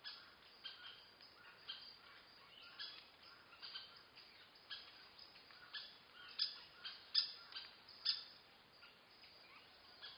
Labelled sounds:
Streaked Flycatcher (Myiodynastes maculatus)
- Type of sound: song